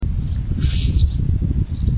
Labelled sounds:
Screaming Cowbird (Molothrus rufoaxillaris)
- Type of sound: song
- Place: Banhado do Maçarico region, Rio Grande, Rio Grande do Sul, Brazil
- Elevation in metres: 9
- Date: 2011-07-08 10:00